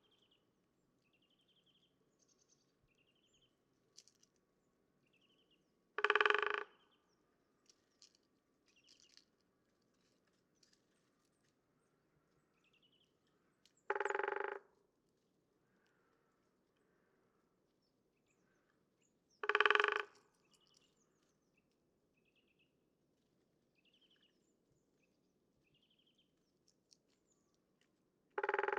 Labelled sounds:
Great Spotted Woodpecker (Dendrocopos major)
- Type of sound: drumming